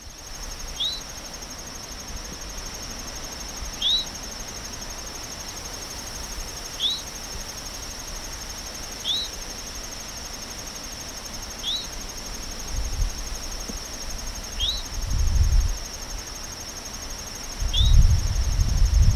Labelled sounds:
Eastern Towhee (Pipilo erythrophthalmus)
- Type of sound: call
- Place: Middletown Township (near Highlands), Monmouth County, New Jersey, United States
- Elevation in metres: 0
- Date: 2020-09-18 08:00
- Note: Coastal Forest